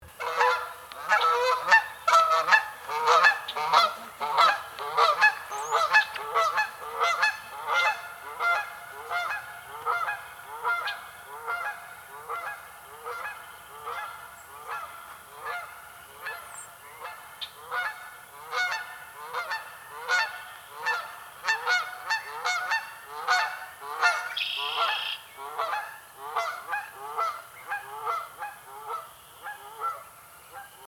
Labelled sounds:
Canada Goose (Branta canadensis)
- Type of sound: call, flight call
- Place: Tama (near Burlington), Des Moines, Iowa, United States
- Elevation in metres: 220
- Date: 2024-04-19 16:30